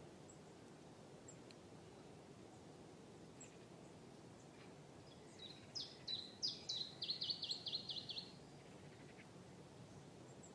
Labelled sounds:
Common Chiffchaff (Phylloscopus collybita)
- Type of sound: song